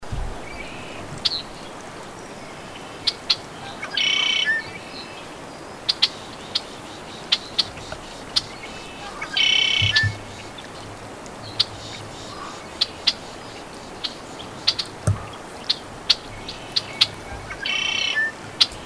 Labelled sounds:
Red-winged Blackbird (Agelaius phoeniceus)
- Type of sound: call, song
- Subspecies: phoeniceus
- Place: Park outside of Gunnison, Colorado, United States
- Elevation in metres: 1300
- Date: 2010-04-21
- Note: Several birds along the river here